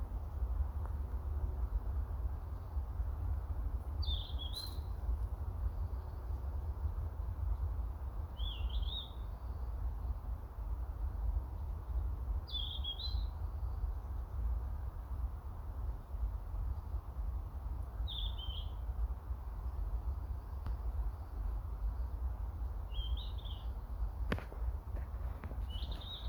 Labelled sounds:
Yellow-rumped Flycatcher (Ficedula zanthopygia)
- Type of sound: song